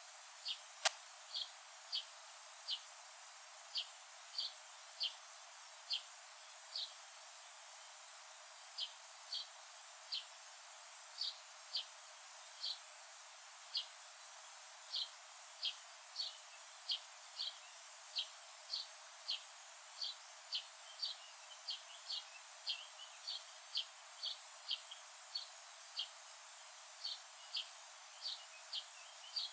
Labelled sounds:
Eurasian Tree Sparrow (Passer montanus)